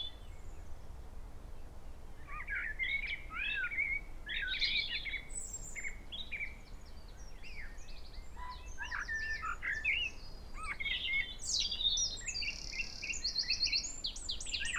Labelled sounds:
Common Blackbird (Turdus merula)
- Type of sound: song